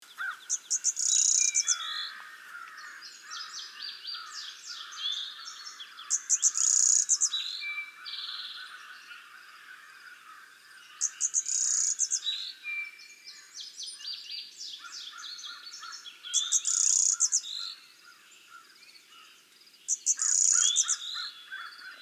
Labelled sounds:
Blue-winged Warbler (Vermivora cyanoptera)
- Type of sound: song
- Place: Afton State Park, Washington County, Minnesota, United States
- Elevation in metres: 240
- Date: 2016-06-05 4:59
- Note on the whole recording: Singing from the top of a juniper tree at the edge of grassland within the campground. I didn't recognize this song when I recorded it, but it matches pretty closely with several recordings of the "alternate song" of blue-winged warbler uploaded to xeno-canto